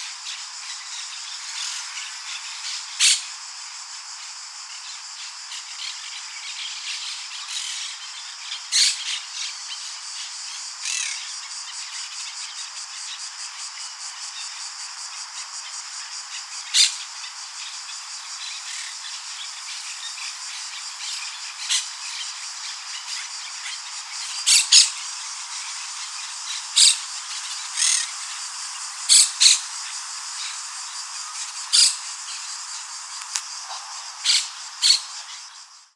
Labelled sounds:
Monk Parakeet (Myiopsitta monachus)
- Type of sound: call